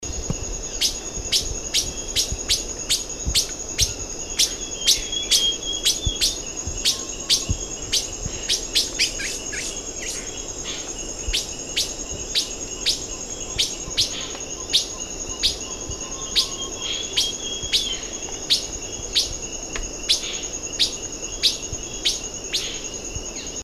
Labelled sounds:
Amazonian Grosbeak (Cyanoloxia rothschildii)
- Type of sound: call, song
- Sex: female, male
- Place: Itaituba, Para, Brazil
- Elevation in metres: 70
- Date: 2012-10-02 09:00